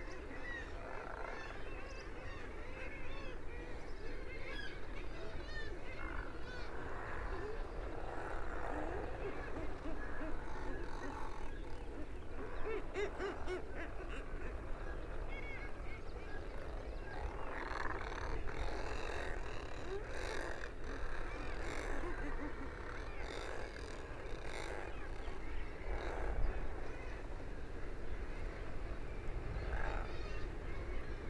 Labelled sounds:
Razorbill (Alca torda)
- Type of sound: call